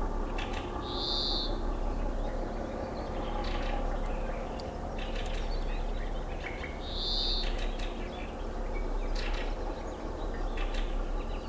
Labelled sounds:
European Greenfinch (Chloris chloris)